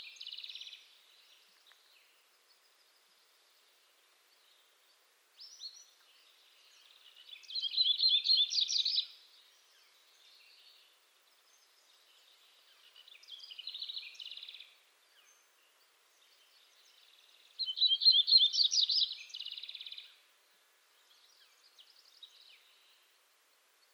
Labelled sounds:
Audubon's Warbler (Setophaga auduboni)
- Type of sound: song